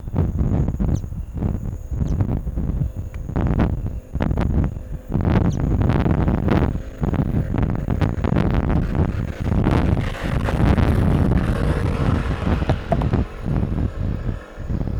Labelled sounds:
Pechora Pipit (Anthus gustavi)
- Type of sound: flight call
- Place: Taiwan, Tainan City
- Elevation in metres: 20
- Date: 2020-12-06 17:25